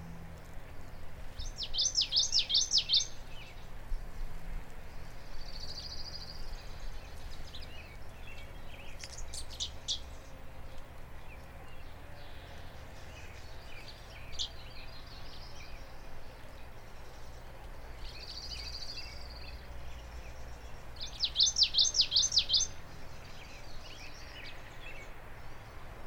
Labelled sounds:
Common Yellowthroat (Geothlypis trichas)
- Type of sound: song